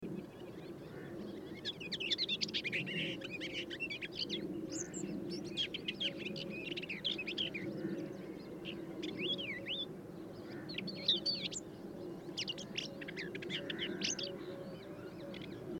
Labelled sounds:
Desert Whitethroat (Curruca minula)
- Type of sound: song, subsong
- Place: Khatmat Milalah, Oman
- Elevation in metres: 50
- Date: 2010-01-26 08:00
- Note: Nice! Also charcteristic calls heard of this subspecies. Not full song